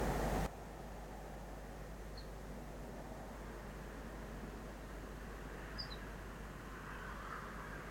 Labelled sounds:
Ortolan Bunting (Emberiza hortulana)
- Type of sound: nocturnal flight call
- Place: Moeskroen, Henegouwen, Waals Gewest, Belgium
- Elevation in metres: 40
- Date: 2020-09-07 03:00